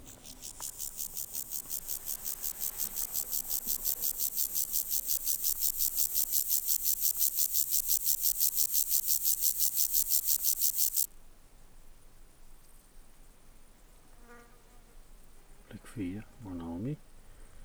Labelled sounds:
Heath Grasshopper (Chorthippus vagans)
- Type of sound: calling song